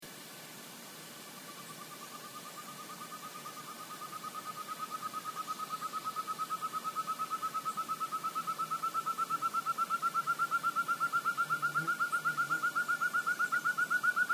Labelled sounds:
Barred Antthrush (Chamaeza mollissima)
- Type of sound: song
- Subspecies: yungae
- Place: Río Cedruni, Cotapata NP, La Paz, Bolivia
- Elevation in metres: 2000
- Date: 1999-09-22 8:45
- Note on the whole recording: Two birds alternating songs and approaching each other. At 2550 m. In a clearing with tall scrub